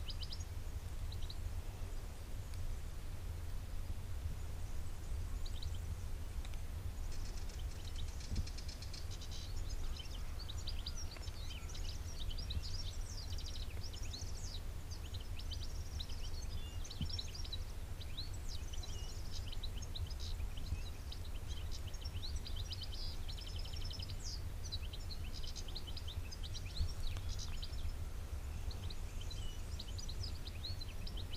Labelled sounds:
European Goldfinch (Carduelis carduelis)